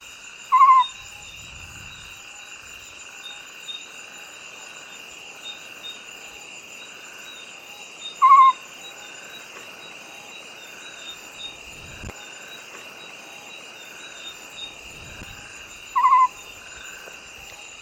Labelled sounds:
African Scops Owl (Otus senegalensis)
- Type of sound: song
- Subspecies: senegalensis
- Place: Awash National Park, Ethiopia
- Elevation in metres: 950
- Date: 2011-02-17 19:15